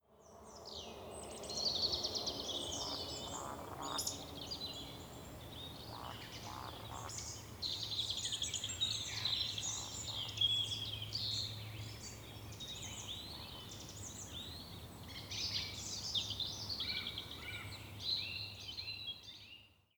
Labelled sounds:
Eurasian Woodcock (Scolopax rusticola)
- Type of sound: song
- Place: Naturpark Stromberg-Heuchelberg, Baden-Württemberg, Germany
- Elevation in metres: 300
- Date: 2021-05-23 21:51
- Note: Roding area of Eurasian Woodcock Scolopax rusticola in mixed forest. Recording starts with sudden approach of singing Woodcock from behind. Extract of XC652729. Equipment: Sony PCM-D100